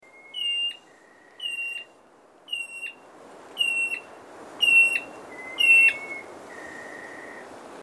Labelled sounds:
Muisca Antpitta (Grallaria rufula)
- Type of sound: call
- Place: Chingaza National Park, Colombia
- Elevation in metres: 3400
- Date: 2014-04-05 09:00